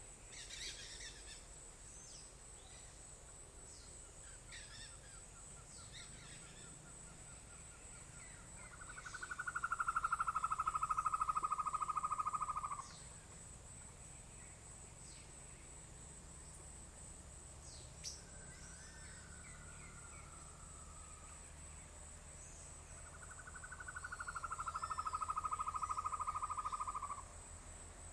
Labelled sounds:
Masked Antpitta (Hylopezus auricularis)
- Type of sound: song